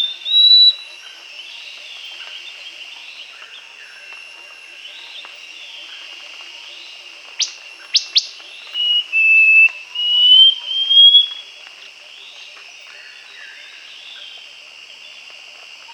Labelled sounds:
Scaly-crowned Babbler (Malacopteron cinereum)
- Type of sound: call